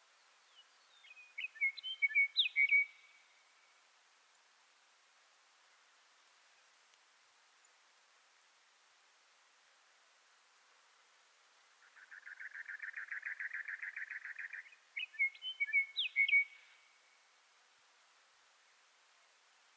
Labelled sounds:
Scott's Oriole (Icterus parisorum)
- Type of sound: song